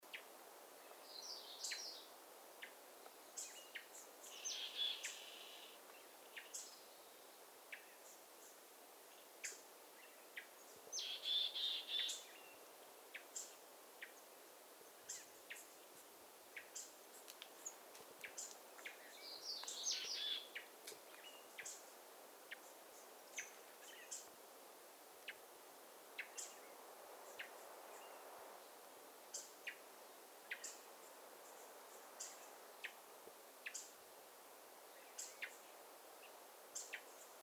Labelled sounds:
Hermit Thrush (Catharus guttatus)
- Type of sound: call
- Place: Observatorio area, Sierra San Pedro Martir, Baja California, Mexico
- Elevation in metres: 2700
- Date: 2006-05-09
- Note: 1st cut of this individual; chup call